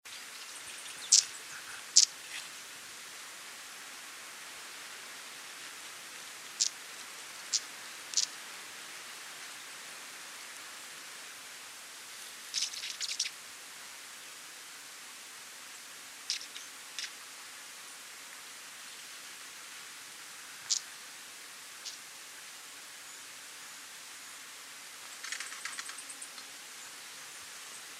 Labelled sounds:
Red-tailed Comet (Sappho sparganurus)
- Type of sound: call
- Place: La Siberia, Santa Cruz, Bolivia
- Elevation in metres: 3100
- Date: 2021-02-22 14:30
- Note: DCB 827-8